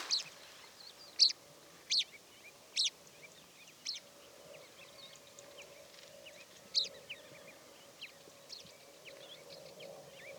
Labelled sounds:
Richard's Pipit (Anthus richardi)
- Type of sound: call, flight call
- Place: Mas Chauvet / ISTRES, France
- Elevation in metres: 30
- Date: 2021-11-21 10:00